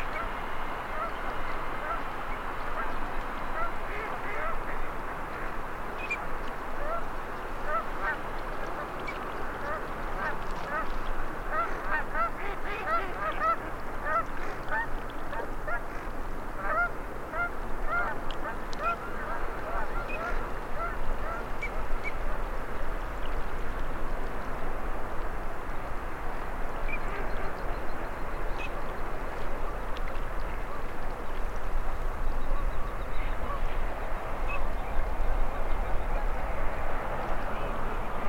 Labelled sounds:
Green-winged Teal (Anas carolinensis)
- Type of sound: call